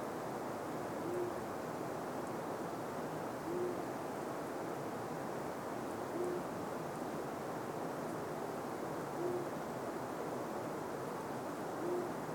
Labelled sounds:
Long-eared Owl (Asio otus)
- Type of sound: song